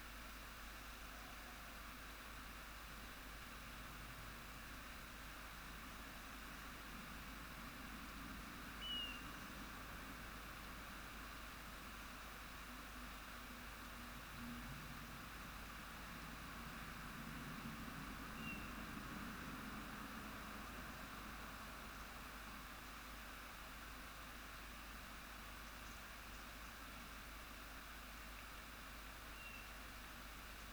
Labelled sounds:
European Golden Plover (Pluvialis apricaria)
- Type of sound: nocturnal flight call